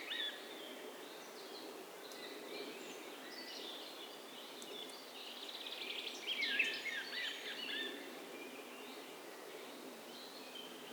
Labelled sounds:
Common Blackbird (Turdus merula)